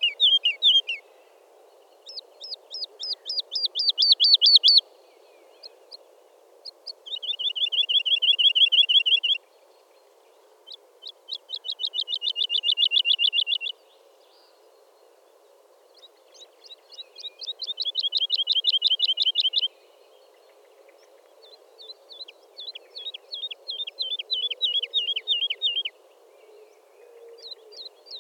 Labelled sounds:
Woodlark (Lullula arborea)
- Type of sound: song